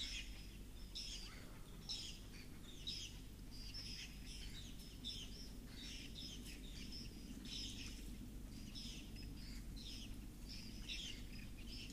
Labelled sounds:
Whiskered Tern (Chlidonias hybrida)